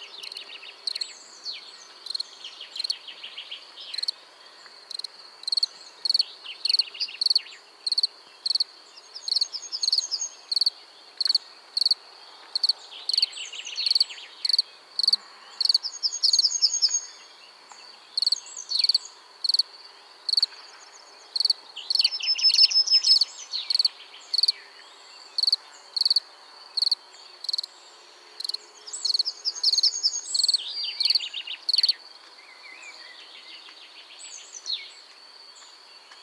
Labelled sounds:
Yellowhammer (Emberiza citrinella)
- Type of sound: song